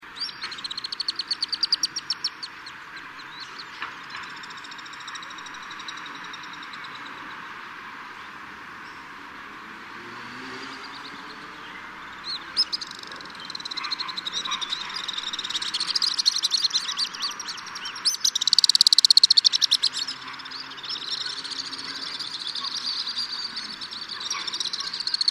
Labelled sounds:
Alpine Swift (Tachymarptis melba)
- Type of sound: flight call
- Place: Esparreguera, Catalonia, Spain
- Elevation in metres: 240
- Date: 2016-08-05 20:49
- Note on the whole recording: Calls in flight from birds flying in a very noisy flock, 40 birds, possibly adults and juveniles. Flying over buildings in an urban area. Filtered to reduce the traffic noise background